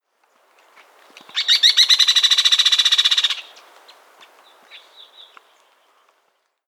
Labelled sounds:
Darjeeling Woodpecker (Dendrocopos darjellensis)
- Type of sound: song
- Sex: male
- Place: Tarkeghyang (near Helambu), Bagmati, Central Region, Nepal
- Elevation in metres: 2600
- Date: 2023-04-01 17:06